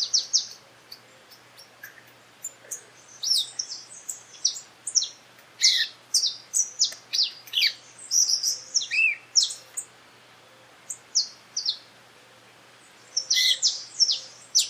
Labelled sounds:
Violaceous Euphonia (Euphonia violacea)
- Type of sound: song